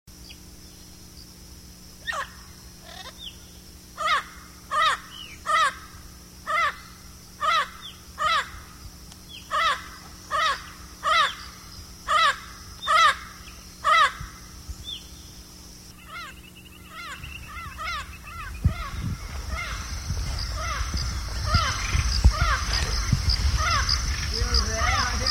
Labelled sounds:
Turquoise-fronted Amazon (Amazona aestiva)
- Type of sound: call
- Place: Hyacinth Valley camp, Piaui, Brazil
- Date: 2001-06-17 7:16
- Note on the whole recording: perched and flight calls